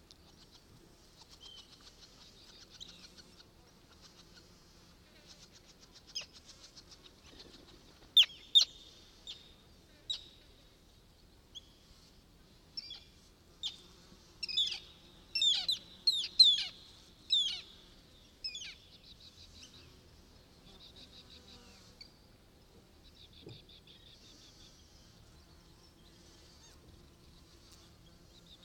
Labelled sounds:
Arctic Tern (Sterna paradisaea)